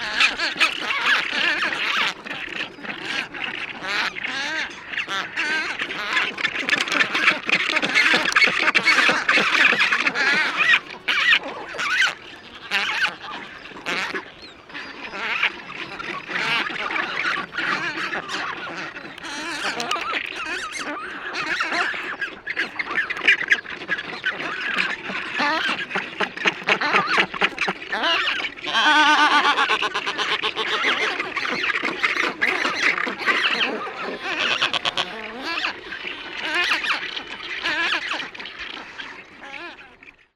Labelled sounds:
Black-browed Albatross (Thalassarche melanophris)
- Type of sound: call